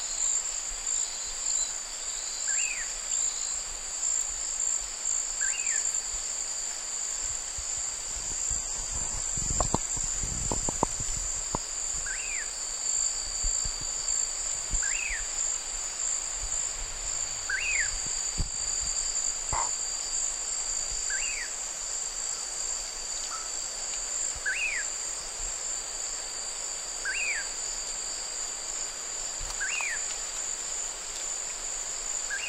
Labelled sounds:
Pauraque (Nyctidromus albicollis)